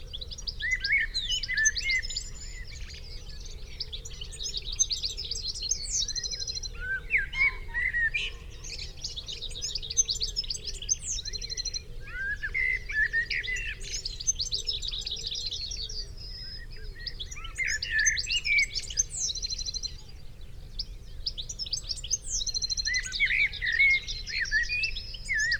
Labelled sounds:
European Goldfinch (Carduelis carduelis)
- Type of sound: call, song
- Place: Ryedale District, (near Helperthorpe), North Yorkshire, England, United Kingdom
- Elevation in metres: 80
- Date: 2019-05-15 05:30